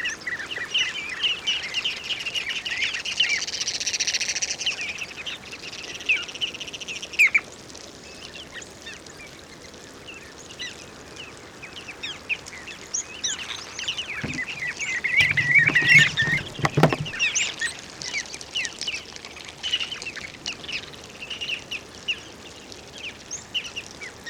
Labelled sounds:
Ruddy Turnstone (Arenaria interpres)